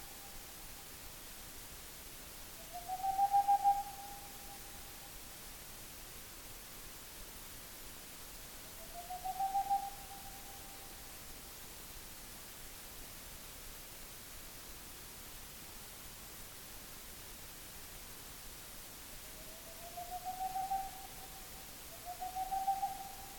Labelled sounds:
Boreal Owl (Aegolius funereus)
- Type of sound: song